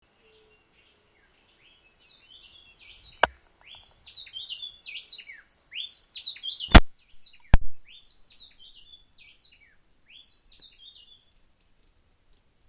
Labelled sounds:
Hermit Wood Wren (Henicorhina anachoreta)
- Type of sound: song
- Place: above RNA El Dorado, Sierra de Santa Marta, Magdalena, Colombia
- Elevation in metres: 2550
- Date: 2010-02-08 10:00
- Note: a likely future split - there are two subspecies of this taxon in the Santa Marta mountains in this area